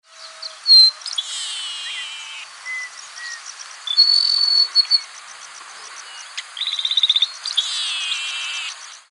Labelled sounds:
Chestnut-capped Blackbird (Chrysomus ruficapillus)
- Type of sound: song
- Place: Perdices, Entre Rios, Argentina
- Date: 2000-11-25